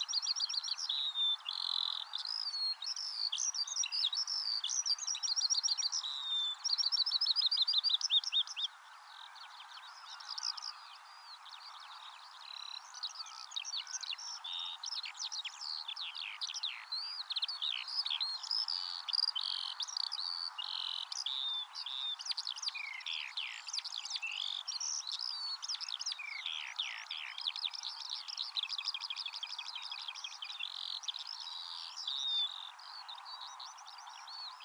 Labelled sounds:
Eurasian Skylark (Alauda arvensis)
- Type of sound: song